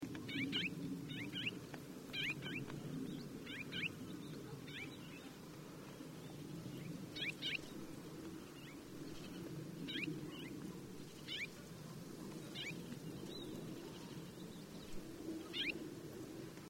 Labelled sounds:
Crested Lark (Galerida cristata)
- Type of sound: flight call
- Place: Segrià (near Sarroca de Lleida), Lérida, Cataluña, Spain
- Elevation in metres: 190
- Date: 2021-08-30 18:00